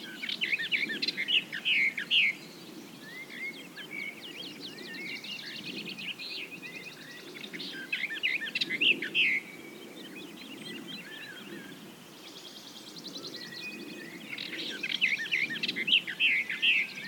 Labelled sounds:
Western Orphean Warbler (Curruca hortensis)
- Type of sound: song
- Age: adult
- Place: Arrondissement de Grasse (near Courmes), Alpes-Maritimes, Provence-Alpes-Côte d'Azur, France
- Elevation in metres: 950
- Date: 2023-06-04 08:18